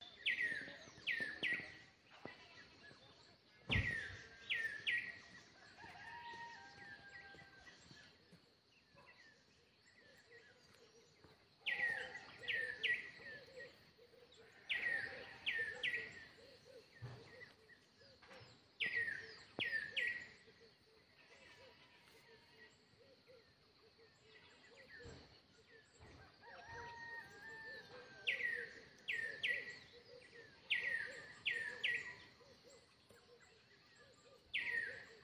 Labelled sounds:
African Emerald Cuckoo (Chrysococcyx cupreus)
- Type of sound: song
- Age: adult
- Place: Endoro cave trail, Karatu, NCA, Tanzania
- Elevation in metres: 1600
- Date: 2023-01-31 8:18
- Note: singing on treetops